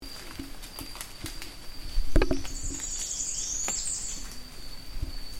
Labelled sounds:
Tropical Parula (Setophaga pitiayumi)
- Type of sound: song
- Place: Sabanalarga, Antioquia, Colombia
- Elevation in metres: 1000
- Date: 2017-06-15 16:30
- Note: Another cut of the same individual as XC404821